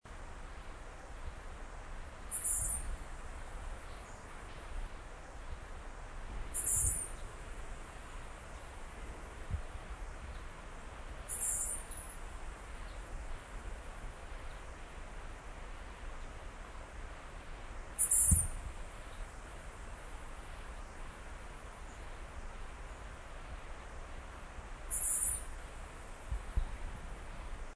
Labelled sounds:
Uniform Finch (Haplospiza unicolor)
- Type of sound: song
- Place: Reserva Yaguarundí, Guaraní, Misiónes, Argentina
- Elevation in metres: 480
- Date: 2004-05-15 09:00